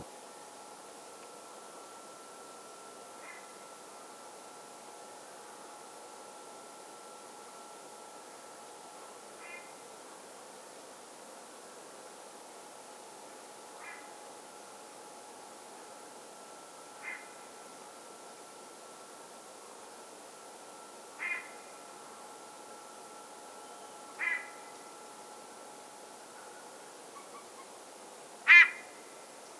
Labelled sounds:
Barnacle Goose (Branta leucopsis)
- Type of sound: nocturnal flight call
- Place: Ida Gerhard, Netherlands
- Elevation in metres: 10
- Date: 2020-03-14 03:00